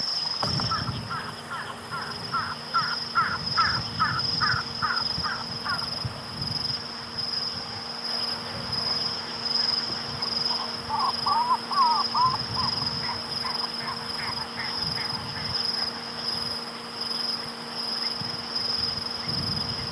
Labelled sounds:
Giant Snipe (Gallinago undulata)
- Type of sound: song
- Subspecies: undulata
- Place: Gran Sabana northern side, Bolivar, Venezuela
- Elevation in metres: 1100
- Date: 2002-07-26 18:00
- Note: ID certainty 100%. (Archiv. tape 154 side A track 1 seq. A)